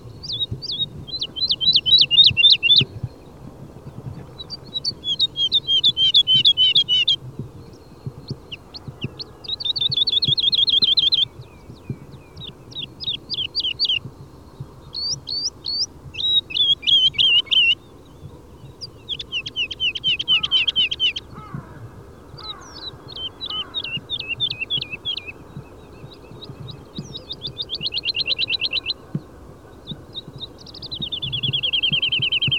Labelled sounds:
Woodlark (Lullula arborea)
- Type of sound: song